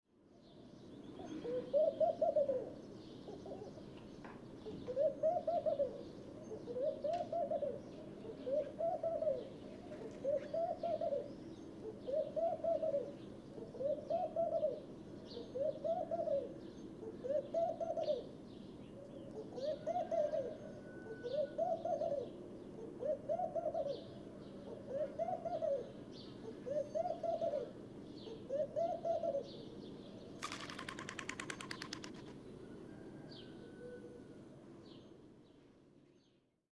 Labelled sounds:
Laughing Dove (Spilopelia senegalensis)
- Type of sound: song
- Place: Shiraz, Fars Province, Iran
- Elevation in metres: 1500
- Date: 2017-04-07 07:44